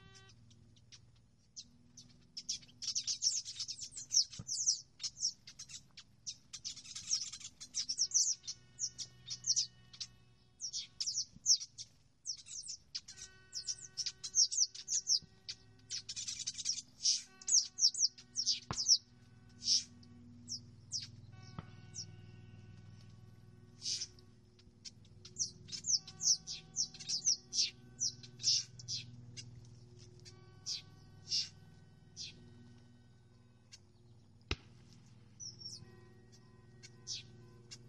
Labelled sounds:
Black-headed Weaver (Ploceus melanocephalus)